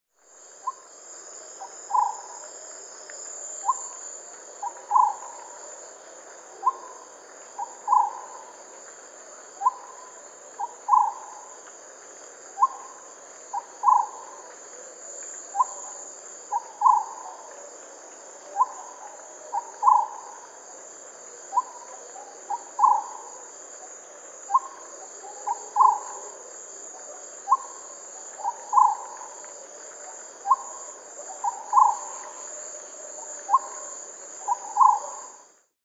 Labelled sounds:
Oriental Scops Owl (Otus sunia)
- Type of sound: song
- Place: Thattekad, Ernakulam County, Kerala, India
- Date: 2017-04-11 20:00